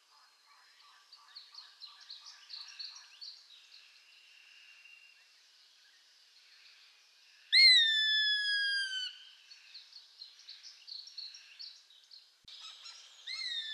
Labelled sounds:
Grey Hawk (Buteo plagiatus)
- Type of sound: call